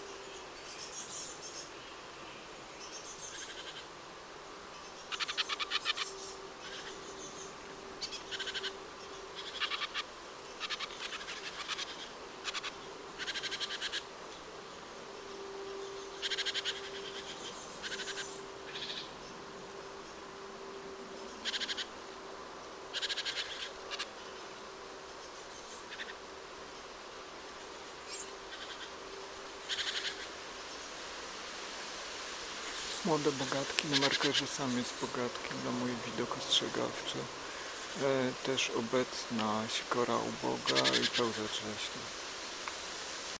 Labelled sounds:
Great Tit (Parus major)
- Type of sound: alarm call